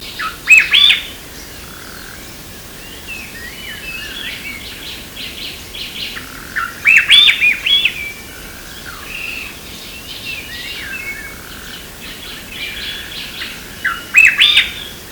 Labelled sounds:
Yellow-throated Greenbul (Arizelocichla chlorigula)
- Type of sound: song
- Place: Chervemba-area_unspecified_meters, Ndundulu Forest, Udzungwa Mts, Tanzania
- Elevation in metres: 2130
- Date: 1991-09-06 06:38
- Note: The yellow-throated greenbul calls beginning, middle and end of the recording. Laniarius fuelleborni at 0:09.09